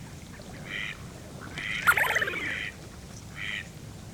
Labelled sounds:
Tufted Duck (Aythya fuligula)
- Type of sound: song
- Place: Arrondissement de Montbard (near Époisses), Côte-d'Or, Bourgogne-Franche-Comté, France
- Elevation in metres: 240
- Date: 2023-03-18 02:36